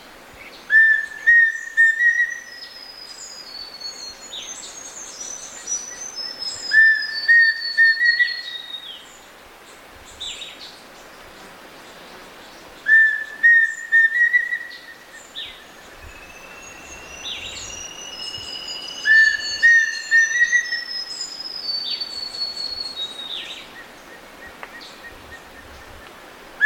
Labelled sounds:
Pheasant Cuckoo (Dromococcyx phasianellus)
- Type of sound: song